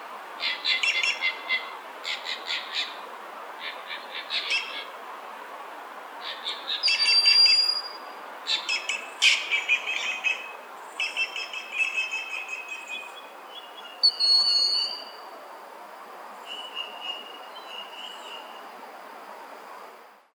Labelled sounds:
Inca Jay (Cyanocorax yncas)
- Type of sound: alarm call